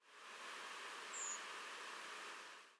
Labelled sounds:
Redwing (Turdus iliacus)
- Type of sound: nocturnal flight call
- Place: Bardanac (near Pessac), Gironde, Nouvelle-Aquitaine, France
- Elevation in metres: 30
- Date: 2021-12-13 23:30